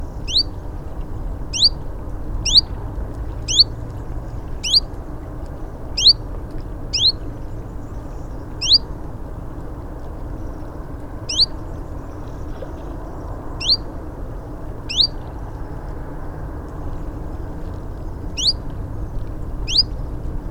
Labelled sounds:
Common Chiffchaff (Phylloscopus collybita)
- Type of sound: call
- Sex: male
- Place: Bouzigues, Hérault, Occitanie, France
- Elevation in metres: 0
- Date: 2016-12-18 08:00
- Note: Recorded with Tascam DR05 and amplified parabole Wildtronics, mono model - Normalized with Audacity - Bouzigues (34) le 18 décembre 2016 - 8h14